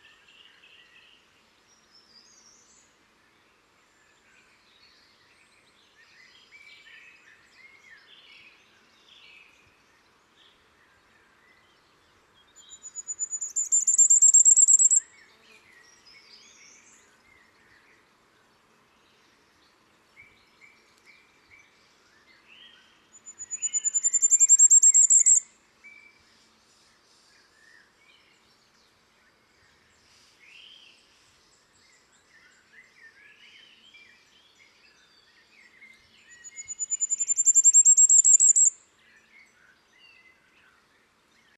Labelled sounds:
Common Firecrest (Regulus ignicapilla)
- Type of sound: song